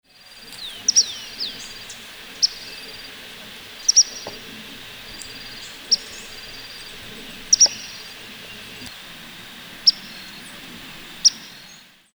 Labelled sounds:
Sooty Tyrannulet (Serpophaga nigricans)
- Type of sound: chamado
- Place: Rio São Francisco - parte baixa, Sao Roque de Minas-MG, Minas Gerais, Brazil
- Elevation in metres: 830
- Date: 2017-07-20 08:25